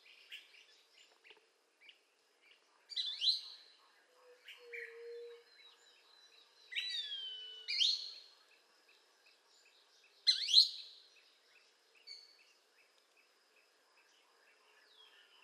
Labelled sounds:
Thick-billed Kingbird (Tyrannus crassirostris)
- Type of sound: call